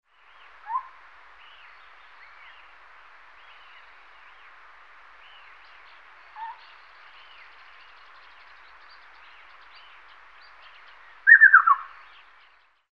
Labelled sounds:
Chucao Tapaculo (Scelorchilus rubecula)
- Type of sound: call
- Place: PN Lago Puelo, Chubut, Argentina